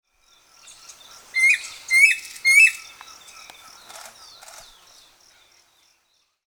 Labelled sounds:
Yellow-browed Woodpecker (Piculus aurulentus)
- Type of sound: canto
- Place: Mata dos Caetés, Brazil
- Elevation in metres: 940
- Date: 2019-11-01 15:45